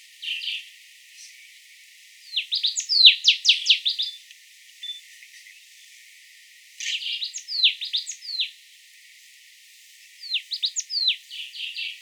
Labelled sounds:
Striped Pipit (Anthus lineiventris)
- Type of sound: song